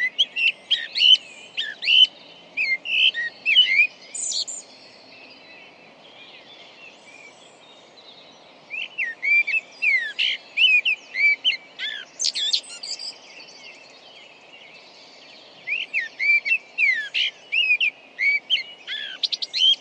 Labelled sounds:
Common Blackbird (Turdus merula)
- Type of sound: song